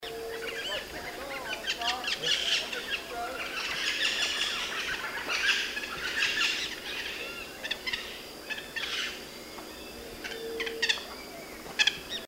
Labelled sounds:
White-fronted Amazon (Amazona albifrons)
- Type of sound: call
- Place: La Ensenada, Costa Rica
- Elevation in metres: 10
- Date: 2014-01-16 09:00